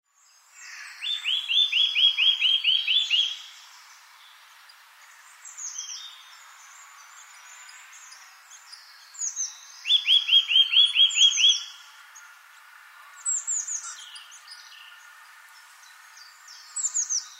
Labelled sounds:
Eurasian Nuthatch (Sitta europaea)
- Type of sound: song
- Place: Netherlands Raaphorst, Wassenaar, ZH, Netherlands
- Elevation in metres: 1
- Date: 2011-03-24 09:55